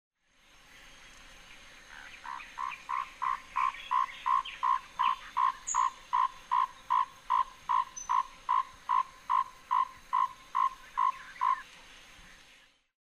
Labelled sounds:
Yellow-rumped Tinkerbird (Pogoniulus bilineatus)